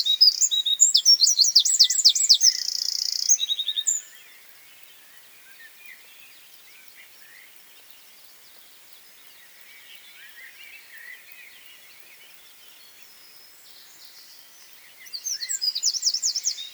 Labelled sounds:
Eurasian Wren (Troglodytes troglodytes)
- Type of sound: song